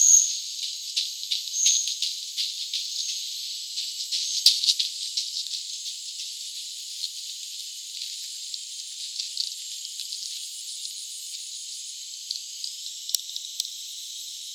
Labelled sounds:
Blue-eared Kingfisher (Alcedo meninting)